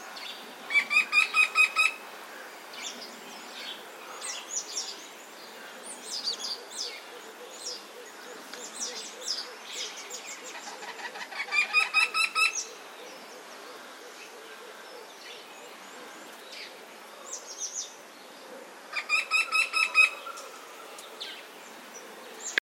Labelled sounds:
Red-throated Wryneck (Jynx ruficollis)
- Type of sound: song